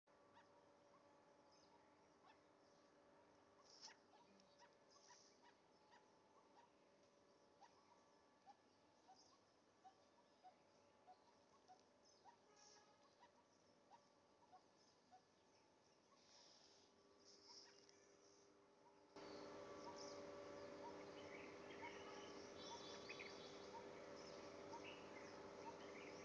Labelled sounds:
Coppersmith Barbet (Psilopogon haemacephalus)
- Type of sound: call
- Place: Bhusawal, Jalgaon, Maharashtra, India
- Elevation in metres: 220
- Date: 2018-03-01